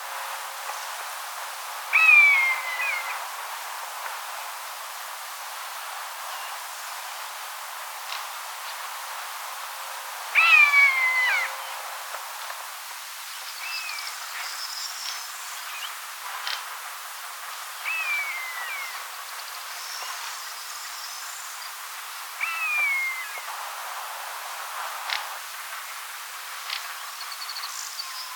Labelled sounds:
Common Buzzard (Buteo buteo)
- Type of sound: flight call
- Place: Bezouce, Gard, Occitanie, France
- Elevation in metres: 70
- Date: 2017-04-10 20:00